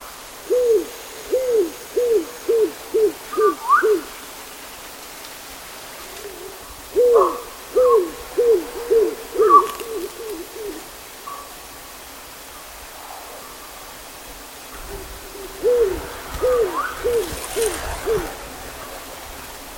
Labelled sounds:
Pink-headed Imperial Pigeon (Ducula rosacea)
- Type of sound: song
- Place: Wetar Island, Indonesia
- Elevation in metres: 190
- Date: 2014-10-12 17:30